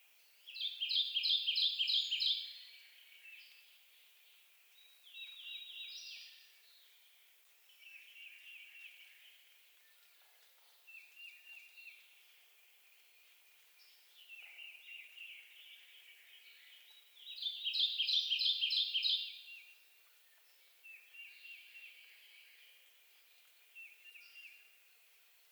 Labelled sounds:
Kentucky Warbler (Geothlypis formosa)
- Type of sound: song